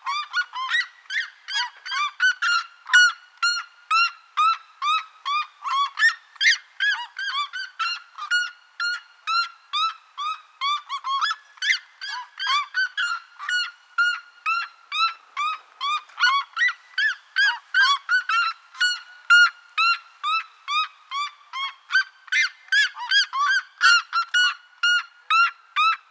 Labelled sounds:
Red-legged Seriema (Cariama cristata)
- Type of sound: song